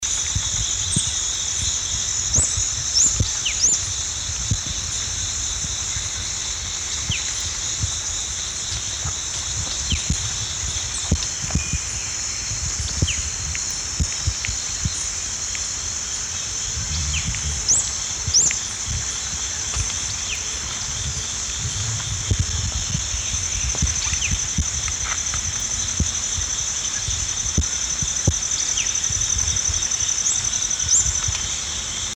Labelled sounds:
Orange-fronted Plushcrown (Metopothrix aurantiaca)
- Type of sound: call
- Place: Orellana: 'Maxus' road km 37 (27 km SSE Pompeya), Ecuador
- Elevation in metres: 250
- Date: 1994-10-31 17:56